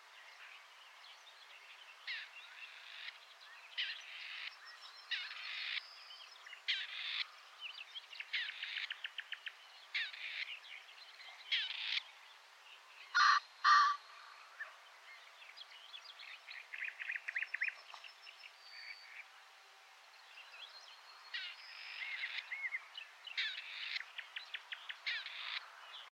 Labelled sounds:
Grey Partridge (Perdix perdix)
- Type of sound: song